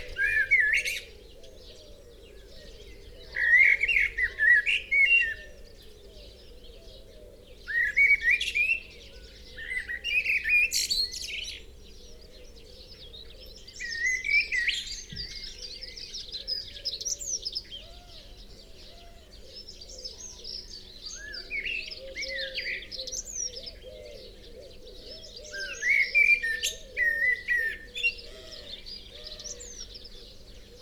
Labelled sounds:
Common Blackbird (Turdus merula)
- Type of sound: song